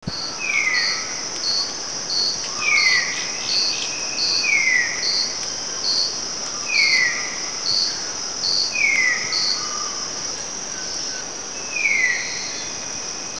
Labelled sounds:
Slaty-capped Shrike-Vireo (Vireolanius leucotis)
- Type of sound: song
- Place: Chullajchaqui logging camp - near Tahuamanu (Madre de Dios), Peru
- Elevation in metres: 375
- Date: 2008-07-16 07:30